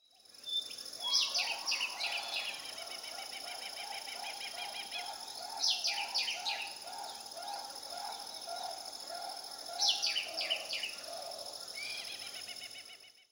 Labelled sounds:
Brolga (Antigone rubicunda)
- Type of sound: song
- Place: Kakadu National Park (near Kakadu), Northern Territory, Australia
- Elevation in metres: 20
- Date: 2012-11-14 08:00